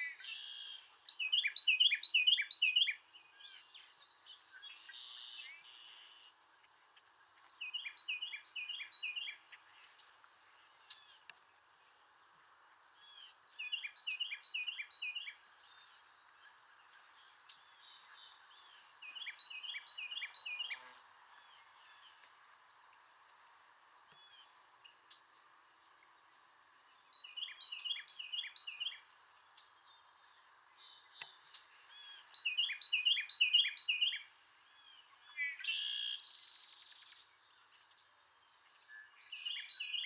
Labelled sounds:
Carolina Wren (Thryothorus ludovicianus)
- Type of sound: song